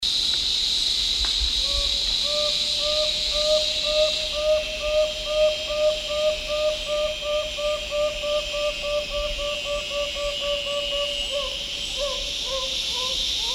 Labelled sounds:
Striated Antthrush (Chamaeza nobilis)
- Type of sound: song
- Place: Cristalino Jungle Lodge, MT, Brazil
- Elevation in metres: 250
- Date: 2000-09-16 08:35